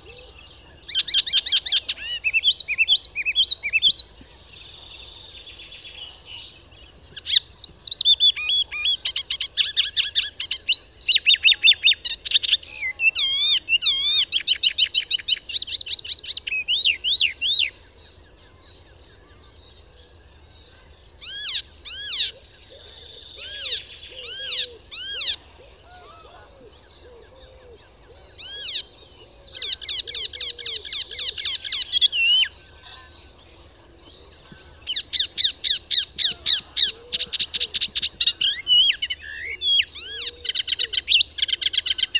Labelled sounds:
Icterine Warbler (Hippolais icterina)
- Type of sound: song